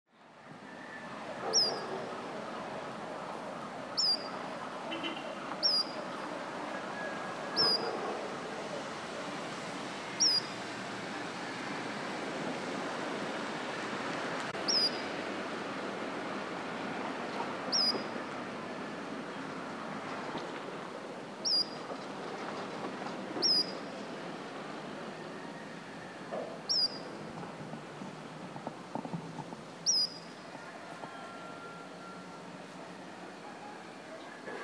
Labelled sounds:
Black Phoebe (Sayornis nigricans)
- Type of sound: song
- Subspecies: angustirostris
- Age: adult
- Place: Hoya de Loja, Parque Industrial, Ecuador
- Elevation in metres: 2000
- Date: 2017-09-09 10:30